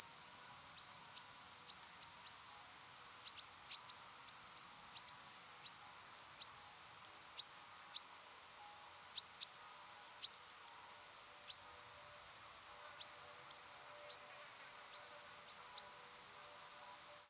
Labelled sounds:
Barn Swallow (Hirundo rustica)
- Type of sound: flight call
- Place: Frankfurt am Main, Darmstadt, Hessen, Germany
- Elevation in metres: 140
- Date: 2019-08-03 19:00